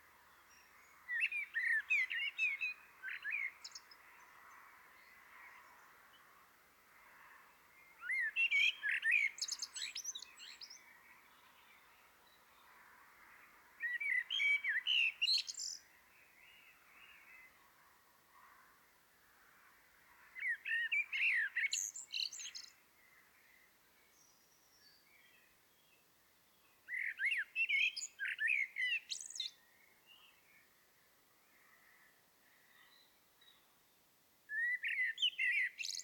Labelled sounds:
Common Blackbird (Turdus merula)
- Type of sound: song